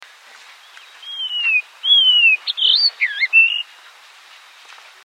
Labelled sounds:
Forest Rock Thrush (Monticola sharpei)
- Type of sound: Song
- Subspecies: bensoni
- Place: Hotel Jardin du Roi, Isalo NP, Toliara Prov., Madagascar
- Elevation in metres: 780
- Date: 2011-11-09 17:04